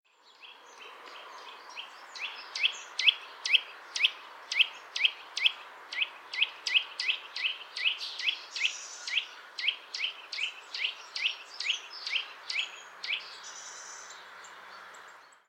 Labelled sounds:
Eurasian Nuthatch (Sitta europaea)
- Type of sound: call
- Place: Geel, Antwerpen, Vlaanderen, Belgium
- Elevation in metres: 20
- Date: 2021-03-08 18:30